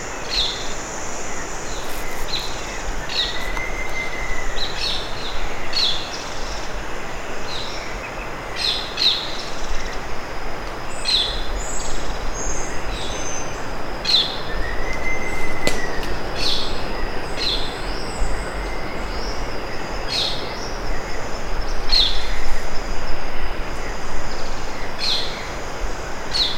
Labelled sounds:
Plain Parakeet (Brotogeris tirica)
- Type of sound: call